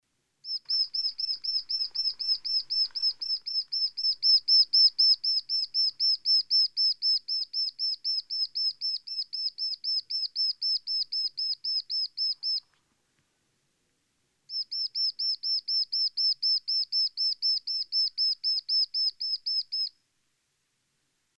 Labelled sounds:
Rufous-eared Warbler (Malcorus pectoralis)
- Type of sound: song
- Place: P2250, Tangua, Western Cape, South Africa
- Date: 2017-09-19 07:00
- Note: Song variant